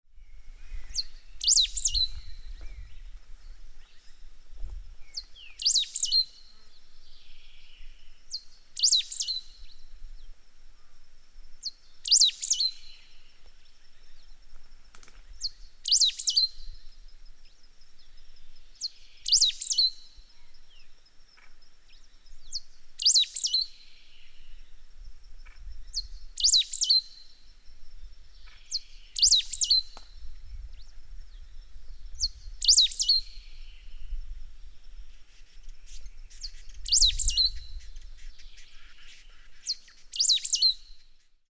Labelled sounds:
Serra Finch (Embernagra longicauda)
- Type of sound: song
- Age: adult
- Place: Botumirim, Minas Gerais, Brazil
- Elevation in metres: 950
- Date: 2019-11-20 08:00